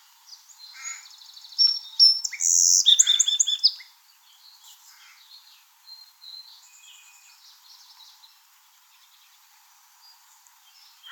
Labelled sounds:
Song Sparrow (Melospiza melodia)
- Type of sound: song
- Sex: male
- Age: adult
- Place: Johnson Log Pond, Coquille, Coos County, Oregon, United States
- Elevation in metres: 10
- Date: 2021-06-28 10:46